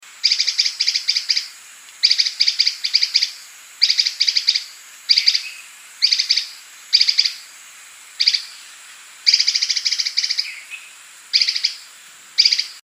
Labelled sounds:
White-flanked Antwren (Myrmotherula axillaris)
- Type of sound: call
- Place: Junglaven Lodge, Amazonas, Venezuela
- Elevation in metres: 120
- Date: 2009-03-09